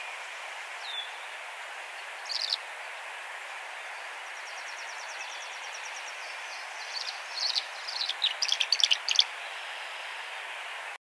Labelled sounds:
Tree Swallow (Tachycineta bicolor)
- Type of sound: song